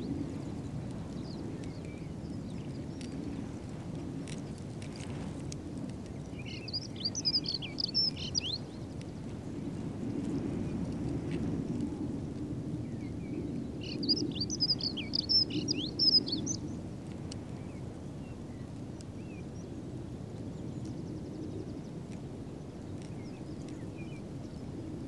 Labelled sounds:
Dunnock (Prunella modularis)